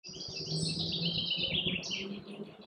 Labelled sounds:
Common Chaffinch (Fringilla coelebs)
- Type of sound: song
- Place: Cavaglio-spoccia, Provincia del Verbano-Cusio-Ossola, Piemonte, Italy
- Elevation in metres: 600
- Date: 2017-06-01 10:00